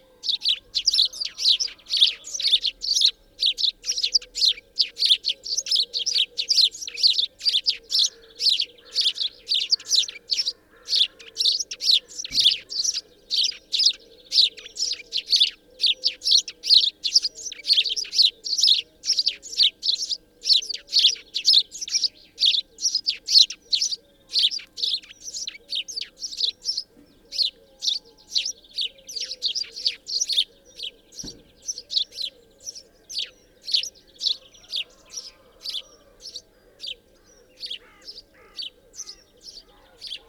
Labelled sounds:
Eurasian Tree Sparrow (Passer montanus)
- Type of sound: call